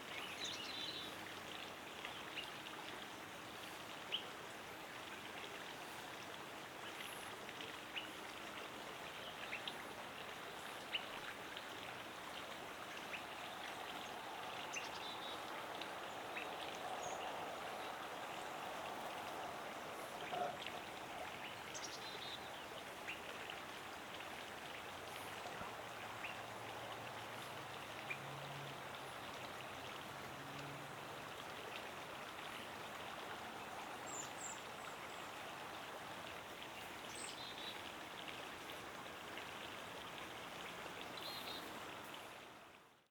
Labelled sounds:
Swainson's Thrush (Catharus ustulatus)
- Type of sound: creek sounds